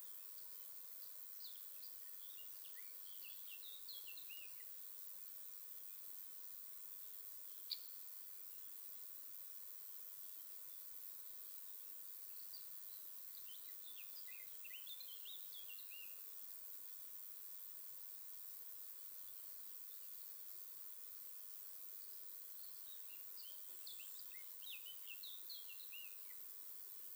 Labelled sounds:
Eurasian Blackcap (Sylvia atricapilla)
- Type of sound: song
- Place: Bobingen / Schwettinger -in Bayern, Germany
- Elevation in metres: 516
- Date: 2018-07-20